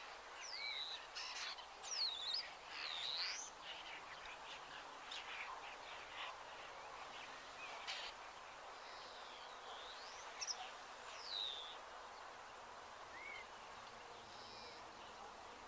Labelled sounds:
Spotless Starling (Sturnus unicolor)
- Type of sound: song